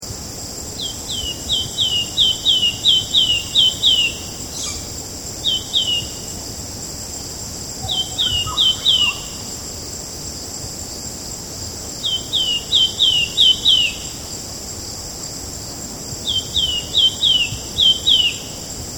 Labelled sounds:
Biak Black Flycatcher (Myiagra atra)
- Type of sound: song
- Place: Sansundi, Biak, Papua, Indonesia
- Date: 1997-01-14 17:21